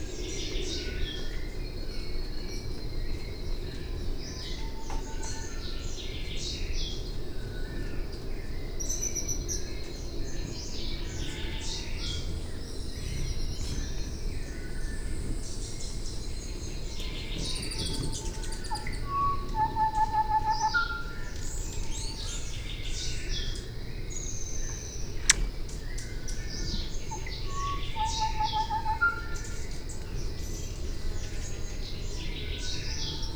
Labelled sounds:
Rufous-and-white Wren (Thryophilus rufalbus)
- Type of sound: song